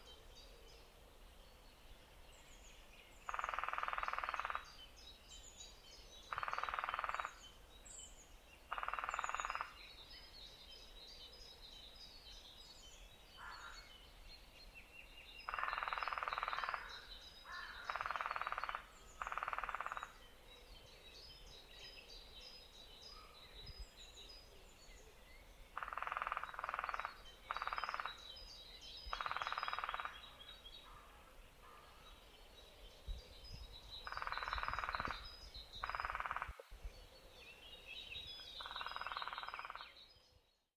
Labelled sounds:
Lesser Spotted Woodpecker (Dryobates minor)
- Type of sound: drumming